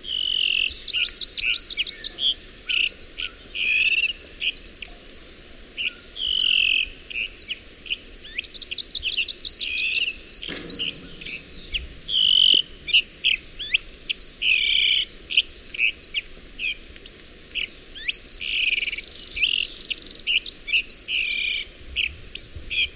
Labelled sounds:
Long-tailed Thrush (Zoothera dixoni)
- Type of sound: song